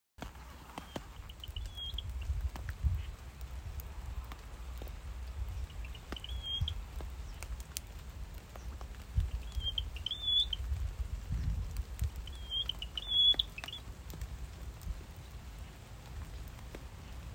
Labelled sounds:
Taiwan Bush Warbler (Locustella alishanensis)
- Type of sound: song
- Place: Tianliaoyang Wetland, Gongliao District, New Taipei City, Taiwan
- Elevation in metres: 10
- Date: 2023-02-18 09:30